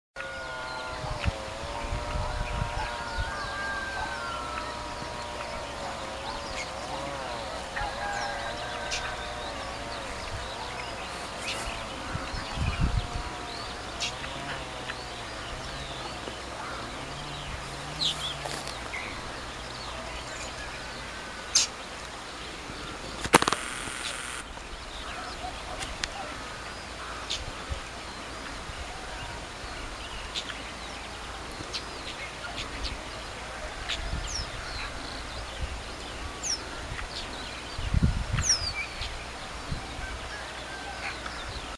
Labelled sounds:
Common Reed Bunting (Emberiza schoeniclus)
- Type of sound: call
- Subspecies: ukrainae
- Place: Toky, Pidvolochys'kyi district, Ternopil's'ka oblast, Ukraine
- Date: 2017-03-23 11:00